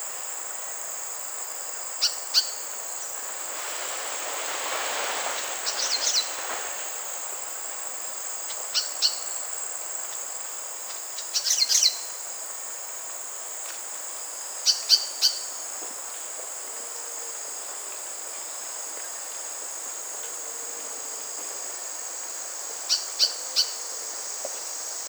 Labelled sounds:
White-naped Monarch (Carterornis pileatus)